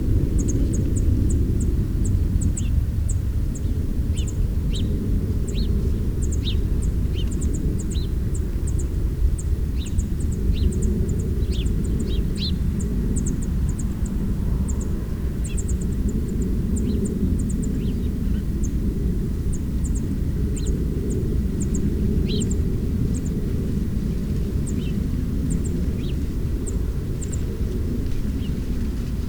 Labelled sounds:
Cirl Bunting (Emberiza cirlus)
- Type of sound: begging call
- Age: juvenile
- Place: Gometz-le-Châtel, Essonne, Île-de-France, France
- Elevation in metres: 150
- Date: 2009-08-16 09:00
- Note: Female feeding , >=1 flying juvenile